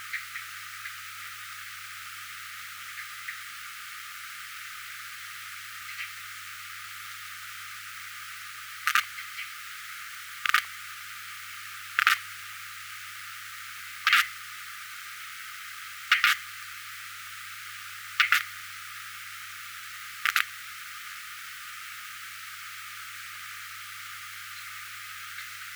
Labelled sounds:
Cyprian Plump Bush-cricket (Isophya mavromoustakisi)
- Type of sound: calling song
- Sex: male
- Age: adult
- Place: Lemesos, Chandria (33° 0' E, 34° 57' N), coll. K.-G. Heller, location: loc_HEL01001, Cyprus
- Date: 2001-05-13
- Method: studio recording
- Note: original filename: ISMV0101.wav, intervals of one to several minutes between songs; Tier adult 10.05.2001, 1 kHz high pass